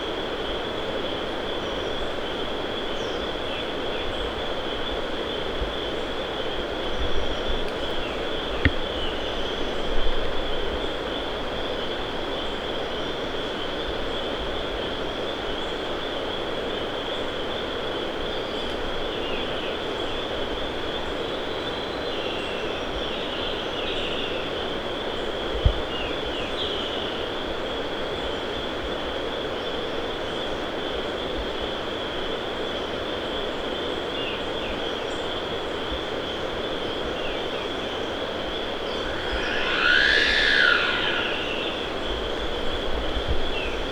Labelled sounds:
Wattled Guan (Aburria aburri)
- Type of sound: song